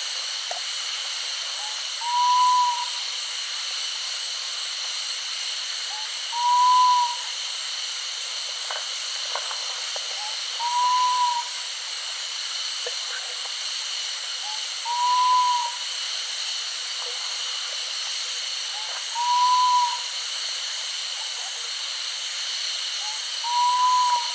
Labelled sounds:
Sapphire Quail-Dove (Geotrygon saphirina)
- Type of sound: song